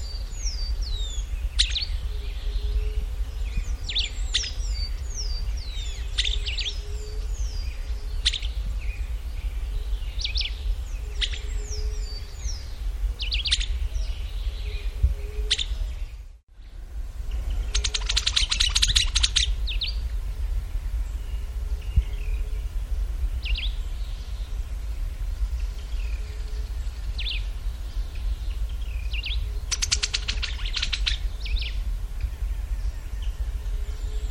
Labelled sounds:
Streaked Flycatcher (Myiodynastes maculatus)